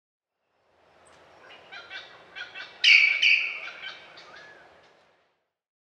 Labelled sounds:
Grey Currawong (Strepera versicolor)
- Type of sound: call
- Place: Bulli Tops, New South Wales, Australia
- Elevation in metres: 380
- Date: 2013-03-14 07:00